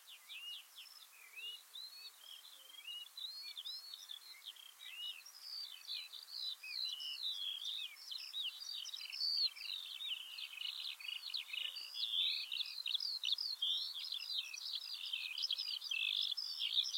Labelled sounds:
Eurasian Skylark (Alauda arvensis)